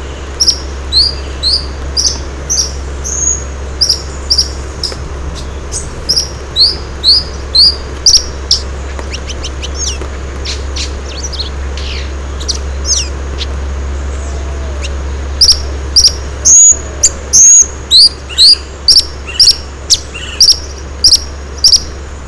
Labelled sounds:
Scaly-breasted Hummingbird (Phaeochroa cuvierii)
- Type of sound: song